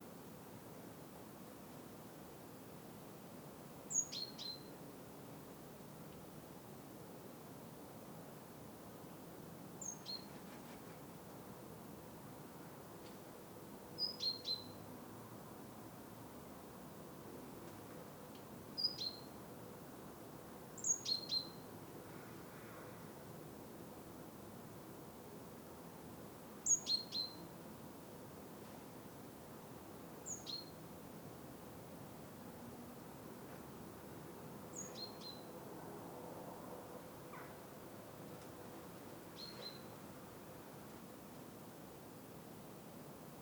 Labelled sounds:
Great Tit (Parus major)
- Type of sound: call
- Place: Arnhem, Arnhem, Gelderland, Netherlands
- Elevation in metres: 40
- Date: 2016-09-18 07:20